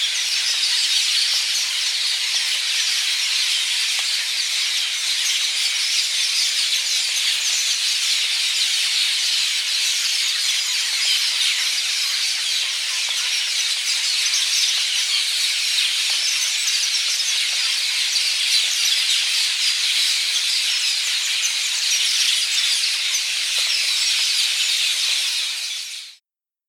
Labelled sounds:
Metallic Starling (Aplonis metallica)
- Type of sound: call